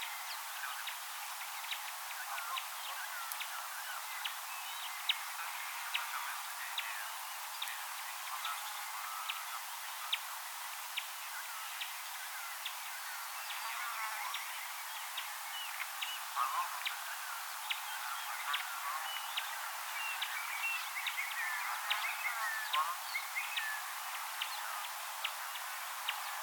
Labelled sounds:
Grey Wren-Warbler (Calamonastes simplex)
- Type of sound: call